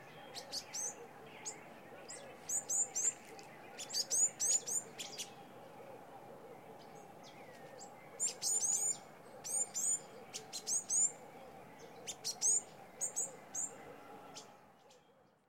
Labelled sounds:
Red-cheeked Cordon-bleu (Uraeginthus bengalus)
- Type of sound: call
- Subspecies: bengalus
- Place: Sinématiali, near the Bandama river, Ivory Coast
- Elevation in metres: 300
- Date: 2019-12-21 07:00